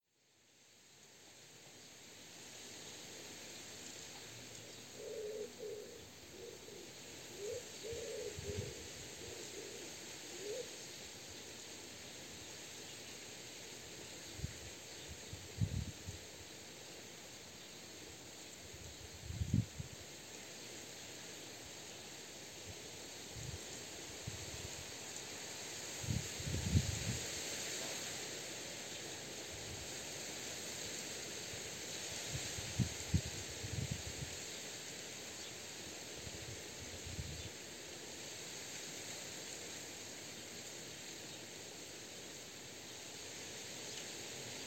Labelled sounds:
Common Wood Pigeon (Columba palumbus)
- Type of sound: song
- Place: Cuenca Alta del Manzanares (near Soto del Real), Madrid, Comunidad de Madrid, Spain
- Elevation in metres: 950
- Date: 2020-05-02 17:00